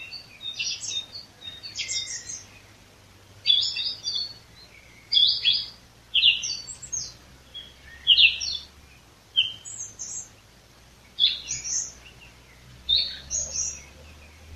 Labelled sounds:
Song Thrush (Turdus philomelos)